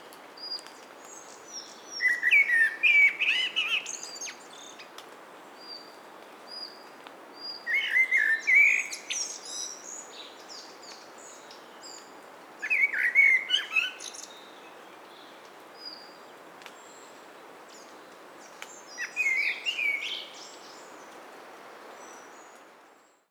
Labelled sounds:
Common Blackbird (Turdus merula)
- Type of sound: song